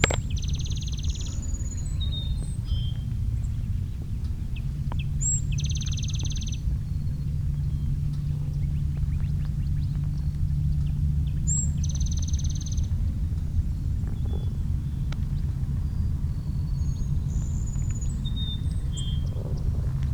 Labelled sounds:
Rufous-winged Sparrow (Peucaea carpalis)
- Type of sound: song
- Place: Green Valley, Pima County, Arizona, United States
- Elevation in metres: 1000
- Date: 2018-08-14 07:00